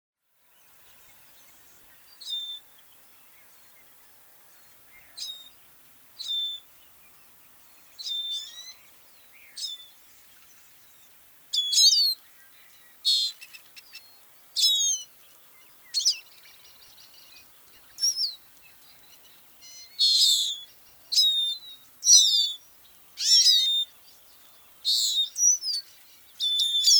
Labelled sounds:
Lesser Goldfinch (Spinus psaltria)
- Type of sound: call
- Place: Otay Lakes, San Diego Co., California, United States
- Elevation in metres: 140
- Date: 2021-03-14 07:24
- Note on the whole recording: over a dozen in a tree